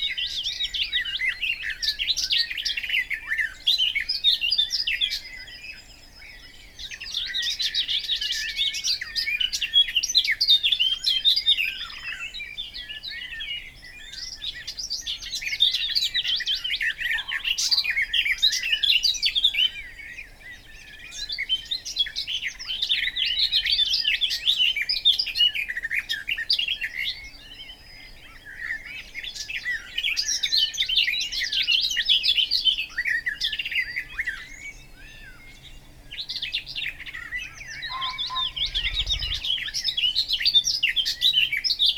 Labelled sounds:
Garden Warbler (Sylvia borin)
- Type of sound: song